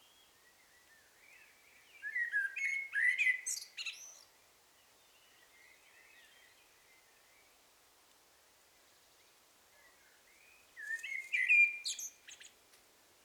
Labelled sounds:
Common Blackbird (Turdus merula)
- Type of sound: song